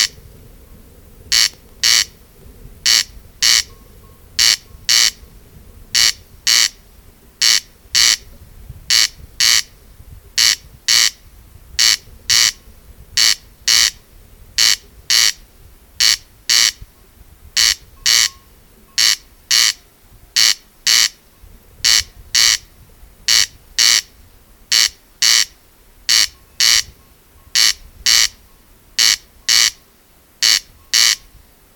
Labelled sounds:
Corn Crake (Crex crex)
- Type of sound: song